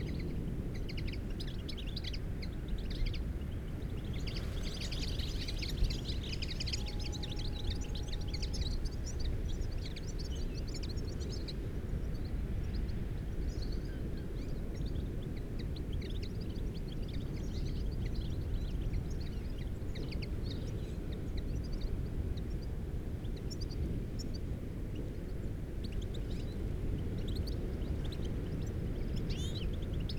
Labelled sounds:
European Goldfinch (Carduelis carduelis)